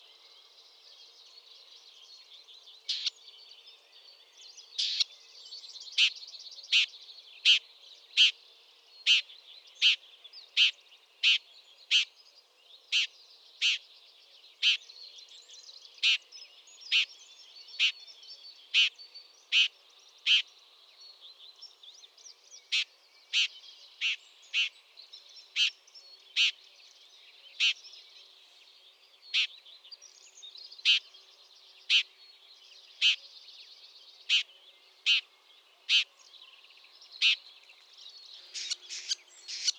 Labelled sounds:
Red-backed Shrike (Lanius collurio)